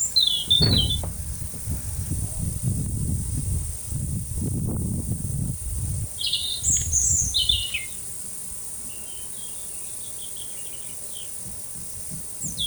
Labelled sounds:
European Robin (Erithacus rubecula)
- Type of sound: call